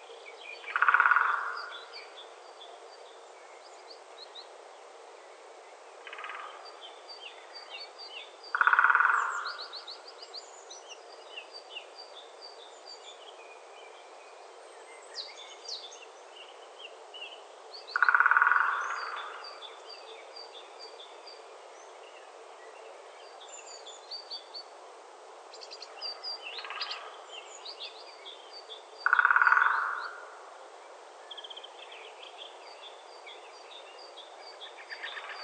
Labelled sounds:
Great Spotted Woodpecker (Dendrocopos major)